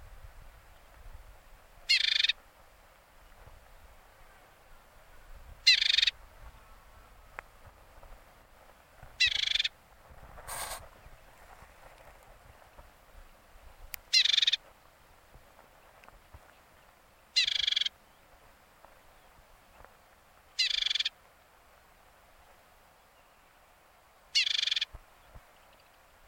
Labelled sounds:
Asian Desert Warbler (Curruca nana)